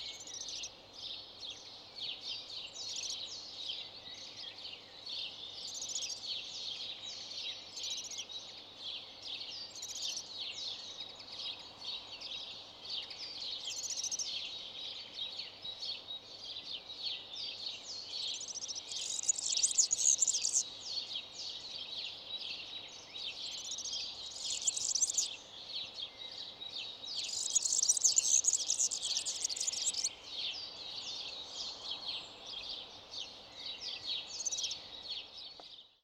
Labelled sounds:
European Serin (Serinus serinus)